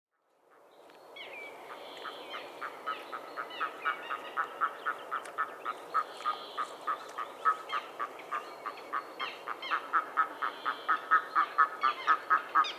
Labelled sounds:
Red-throated Loon (Gavia stellata)
- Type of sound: call
- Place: Storsjödeltat, Ljungdalen Jämtland, Sweden
- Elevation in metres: 550
- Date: 2022-06-02 18:30